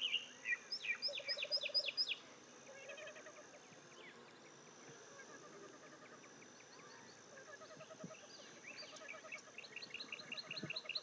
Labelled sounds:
Lesser Nighthawk (Chordeiles acutipennis)